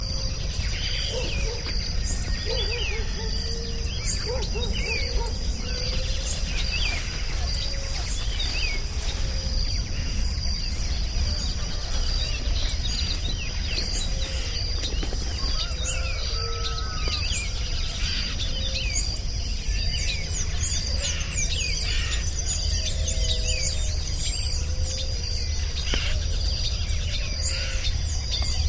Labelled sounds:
Buff-throated Saltator (Saltator maximus)
- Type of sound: song
- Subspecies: maximus
- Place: Bacia 69, Santarem, PA, Brazil
- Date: 2011-01-10